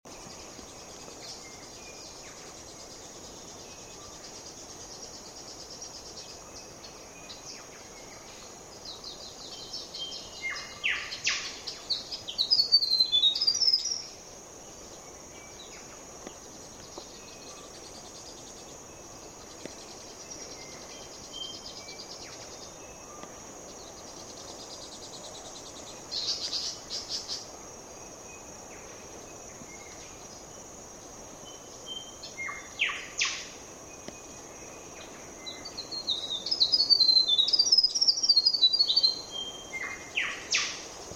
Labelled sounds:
Streaked Fantail (Rhipidura verreauxi)
- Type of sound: call
- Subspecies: spilodera
- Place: Mathanas, Espiritu Santo, Vanuatu
- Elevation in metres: 20
- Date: 2015-09-10 09:30
- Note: Uncommon here, in quite good forest, this was with a mixed flock near Vatthe Reserve